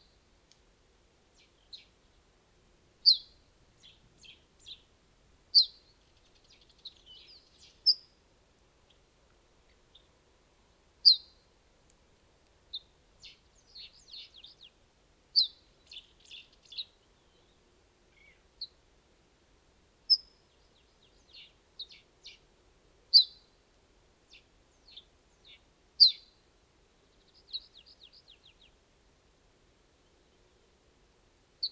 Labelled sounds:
Ortolan Bunting (Emberiza hortulana)
- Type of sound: call